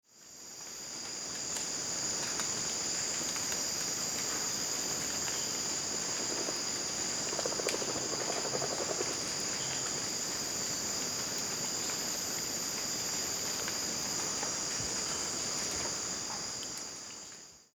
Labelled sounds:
Marail Guan (Penelope marail)
- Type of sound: just before dawn, wing noise from penelope marail
- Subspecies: marail
- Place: Roura, crique Nancibo, French Guiana
- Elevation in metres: 40
- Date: 2011-10-21